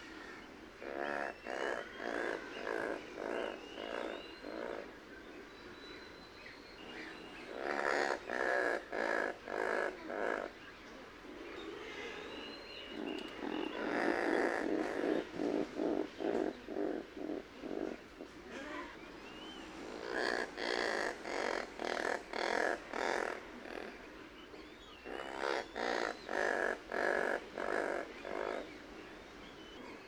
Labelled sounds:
Razorbill (Alca torda)
- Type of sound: call